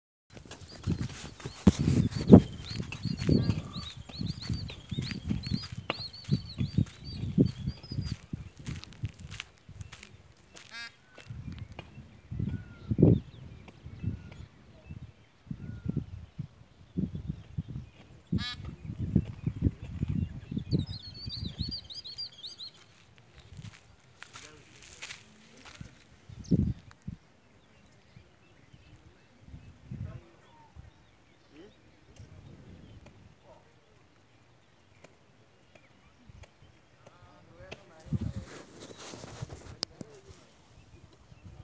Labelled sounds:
Indian Peafowl (Pavo cristatus)
- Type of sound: call
- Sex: female
- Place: Pookkadai Corner Bus Stop (near Dharapuram), Tiruppur, Tamil Nadu, India
- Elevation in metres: 260
- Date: 2022-08-09 11:00